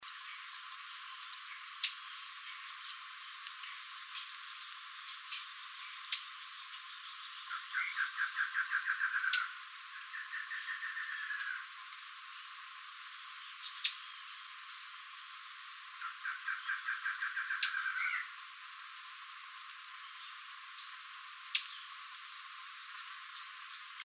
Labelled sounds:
Chestnut-capped Brushfinch (Arremon brunneinucha)
- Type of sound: song
- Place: Finca Getsemani - Garzón, Huila, Colombia
- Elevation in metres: 1500
- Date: 2022-01-07 10:30